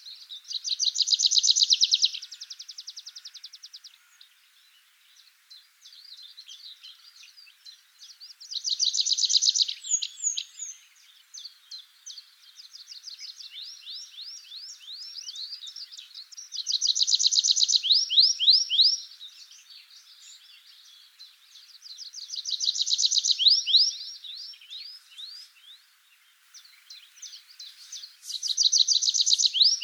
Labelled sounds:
Tree Pipit (Anthus trivialis)
- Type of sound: song